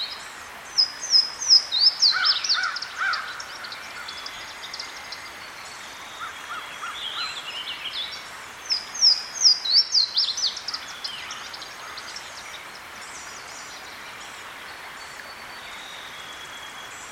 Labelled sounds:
Louisiana Waterthrush (Parkesia motacilla)
- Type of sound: song